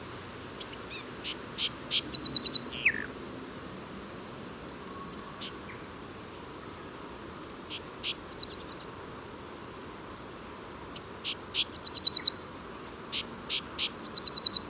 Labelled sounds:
Brown Thornbill (Acanthiza pusilla)
- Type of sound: song